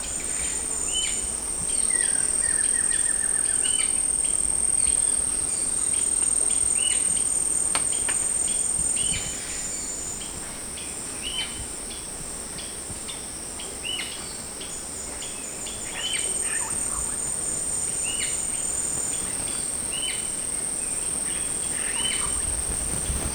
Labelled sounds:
Amazonian Royal Flycatcher (Onychorhynchus coronatus)
- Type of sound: song
- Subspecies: castelnaui
- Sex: male
- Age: adult
- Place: San Lorenzo, Loreto, Peru
- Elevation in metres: 160
- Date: 2022-11-06 07:00